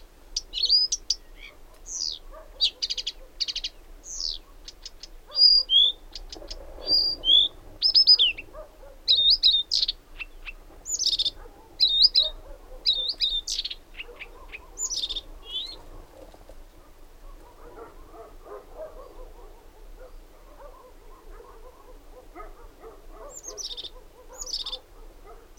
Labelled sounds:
Blyth's Reed Warbler (Acrocephalus dumetorum)
- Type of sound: song